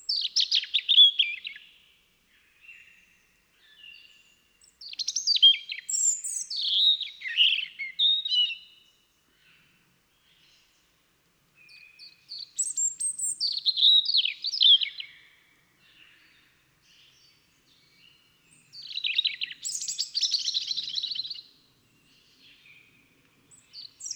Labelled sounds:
European Robin (Erithacus rubecula)
- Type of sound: song